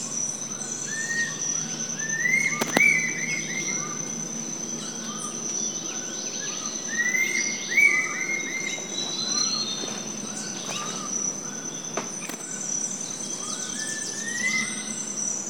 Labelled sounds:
Ochraceous Attila (Attila torridus)
- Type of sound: call